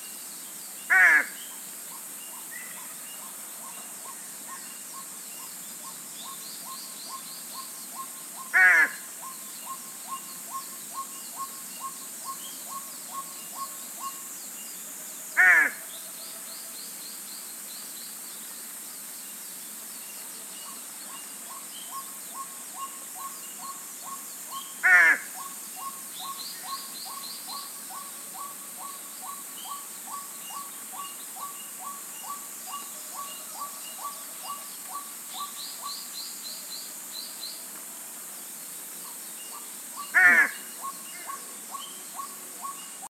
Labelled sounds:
Large-billed Crow (Corvus macrorhynchos)
- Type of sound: call